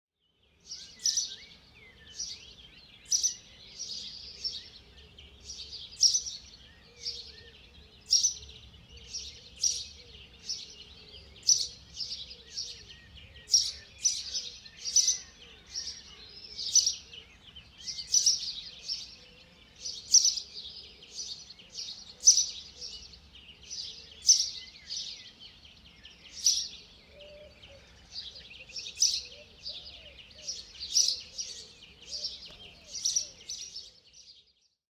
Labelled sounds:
House Sparrow (Passer domesticus)
- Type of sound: call
- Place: Cordes-sur-Ciel, Tarn, Occitanie, France
- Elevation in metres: 280
- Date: 2022-06-12 07:30